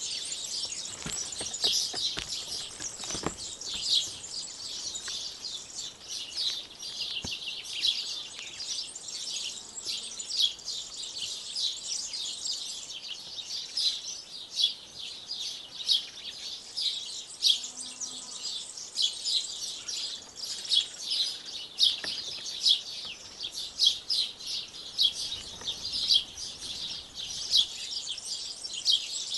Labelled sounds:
House Sparrow (Passer domesticus)